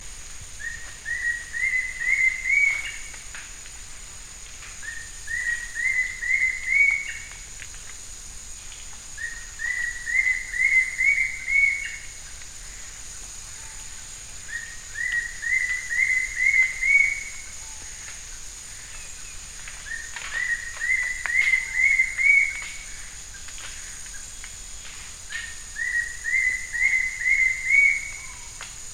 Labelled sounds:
Bright-rumped Attila (Attila spadiceus)
- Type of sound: song
- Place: Rio Cristalino Jungle Lodge, Mato Grosso, Brazil
- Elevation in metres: 200
- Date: 2005-07-24 10:30
- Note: ID certainty 100%. (Archiv. tape 374 side B track 17 seq. A)